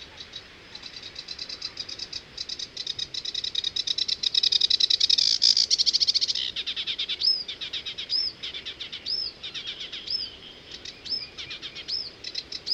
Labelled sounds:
Sedge Warbler (Acrocephalus schoenobaenus)
- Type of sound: song